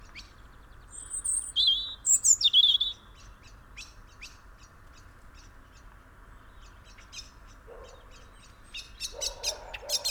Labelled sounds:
European Robin (Erithacus rubecula)
- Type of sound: song
- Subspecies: melophilus
- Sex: male
- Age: adult
- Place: Ryedale District, (near Helperthorpe), North Yorkshire, England, United Kingdom
- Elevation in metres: 80
- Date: 2021-01-24 07:22
- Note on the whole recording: Robin song ... dpa 4060s clipped to twigs to Zoom H5 ... taken from extended recording ... background noise